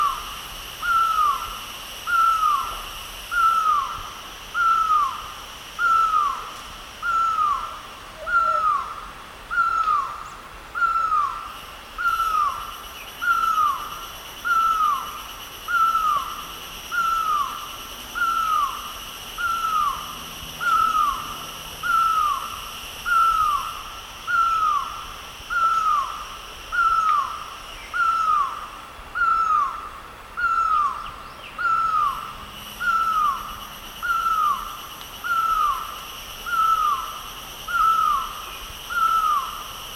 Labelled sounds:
Great Barbet (Psilopogon virens)
- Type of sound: song
- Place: Tambon Nam Nao, Amphoe Nam Nao, Chang Wat Phetchabun, Thailand
- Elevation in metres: 850
- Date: 2017-08-29 10:30